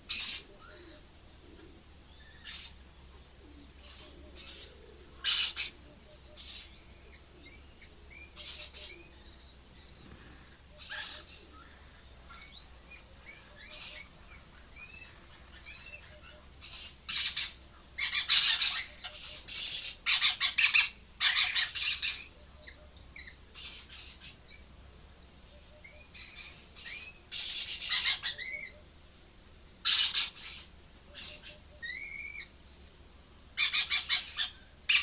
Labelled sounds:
Lesser Kestrel (Falco naumanni)